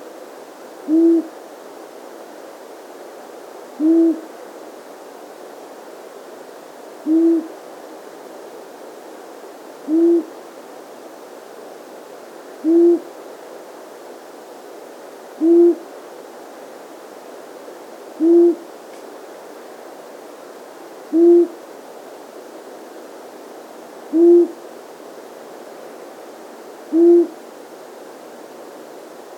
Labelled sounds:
Long-eared Owl (Asio otus)
- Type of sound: song